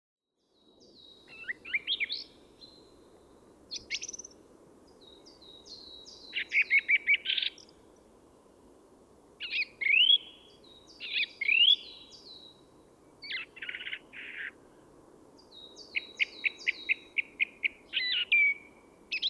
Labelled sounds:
Song Thrush (Turdus philomelos)
- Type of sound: song
- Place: Hamar, Hedmark, Norway
- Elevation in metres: 200
- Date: 2018-05-01 17:05
- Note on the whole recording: A good mimikker